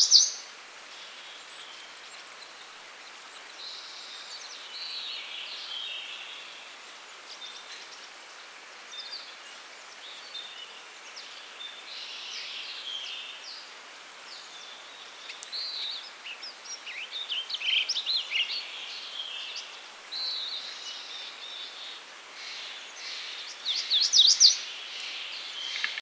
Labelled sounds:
MacGillivray's Warbler (Geothlypis tolmiei)
- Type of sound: song